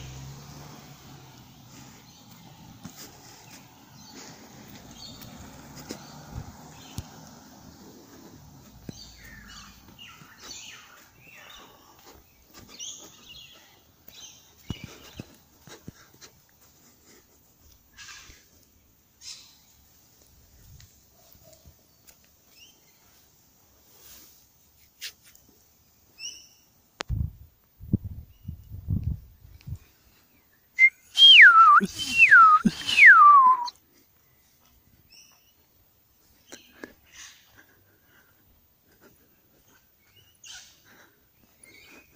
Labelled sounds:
Satin Bowerbird (Ptilonorhynchus violaceus)